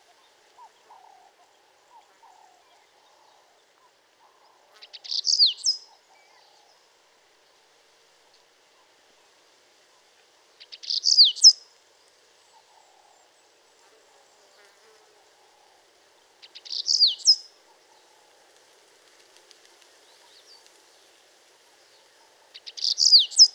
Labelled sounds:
Cinnamon-breasted Bunting (Emberiza tahapisi)
- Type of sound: song